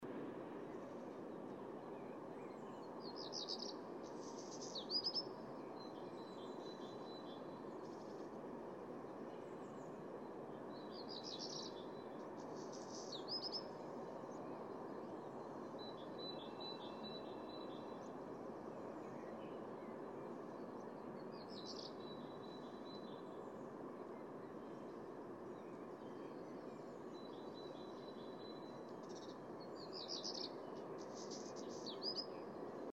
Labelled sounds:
Black Redstart (Phoenicurus ochruros)
- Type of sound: song
- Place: Gent, Oost-Vlaanderen, Vlaanderen, Belgium
- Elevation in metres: 10
- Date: 2020-04-15 07:00